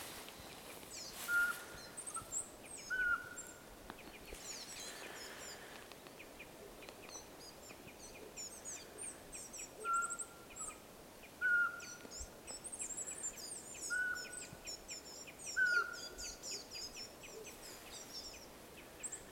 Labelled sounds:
Eurasian Pygmy Owl (Glaucidium passerinum)
- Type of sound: song
- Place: Saint-Léger-les-Mélèzes, Hautes-Alpes, Provence-Alpes-Côte d'Azur, France
- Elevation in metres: 1700
- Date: 2021-03-21 09:00